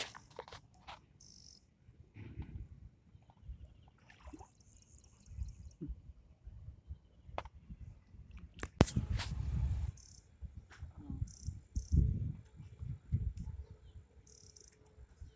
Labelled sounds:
Delicate Prinia (Prinia lepida)
- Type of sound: call
- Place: Durgapur Barrage Birding Hotspot, Durgapur, West Bengal, India
- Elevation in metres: 60
- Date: 2017-07-16 07:54